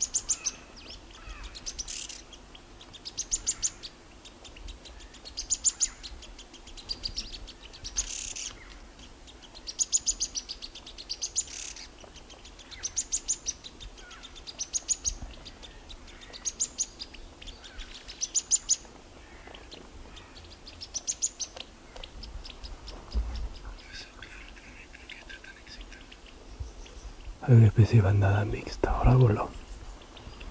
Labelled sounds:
Streaked Xenops (Xenops rutilans)